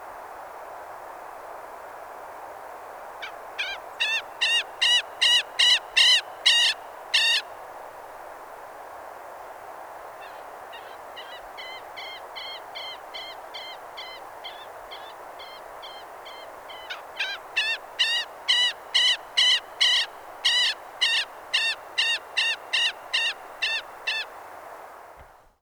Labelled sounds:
Southern Lapwing (Vanellus chilensis)
- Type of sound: alarm call